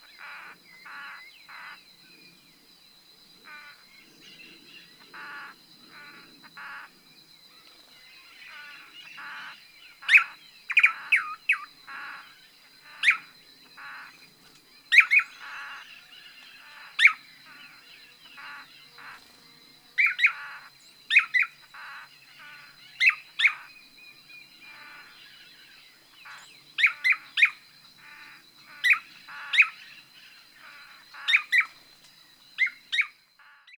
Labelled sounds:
Blue Manakin (Chiroxiphia caudata)
- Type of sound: lek